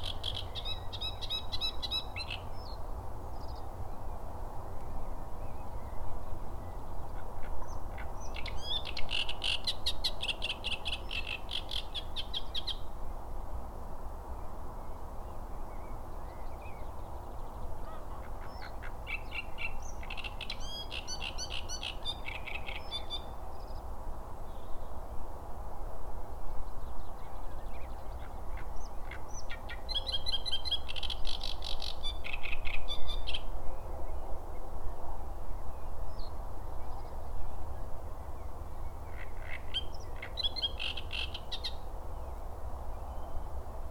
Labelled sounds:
Great Reed Warbler (Acrocephalus arundinaceus)
- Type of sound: song